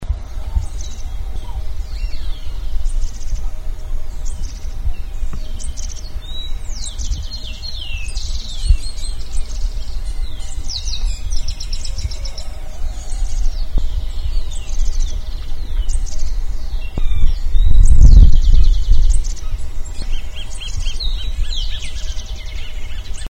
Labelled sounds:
Black-and-white Seedeater (Sporophila luctuosa)
- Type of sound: song
- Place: San Bernardo (Cundinamarca), Colombia
- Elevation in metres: 2500
- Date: 2008-08-03 07:12